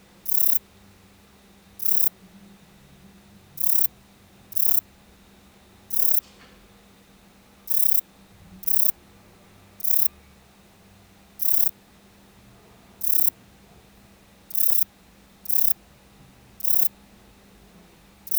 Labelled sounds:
Pterolepis pedata
- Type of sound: calling song